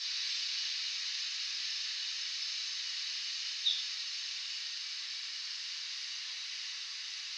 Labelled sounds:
Ortolan Bunting (Emberiza hortulana)
- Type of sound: flight call
- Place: Arnhem, Arnhem, Gelderland, Netherlands
- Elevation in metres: 10
- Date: 2019-10-14 22:21
- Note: filtered away a lot of disturbance of what I think was a hairdryer